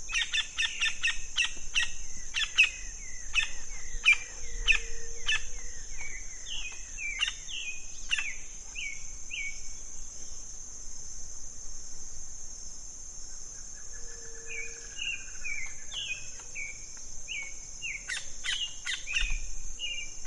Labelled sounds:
Campo Flicker (Colaptes campestris)
- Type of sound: call